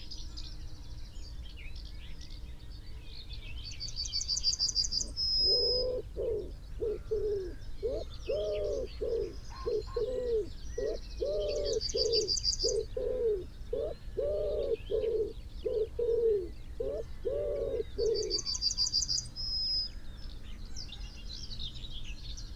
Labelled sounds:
Common Whitethroat (Curruca communis)
- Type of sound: song